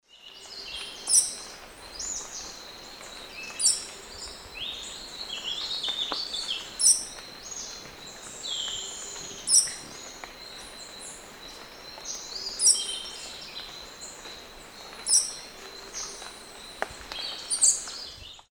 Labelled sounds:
Pale-eyed Thrush (Turdus leucops)
- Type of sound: call, song
- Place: Napo: 'Cabañas San Isidro', 1-2 km SW Cosanga, Ecuador
- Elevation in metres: 2000